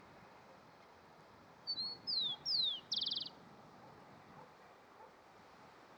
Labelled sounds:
Rufous-collared Sparrow (Zonotrichia capensis)
- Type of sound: call, song
- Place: Puerto Varas (near Petrohue), Llanquihue, Los Lagos, Chile
- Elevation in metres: 240
- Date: 2017-11-23 11:30
- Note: recognise this call?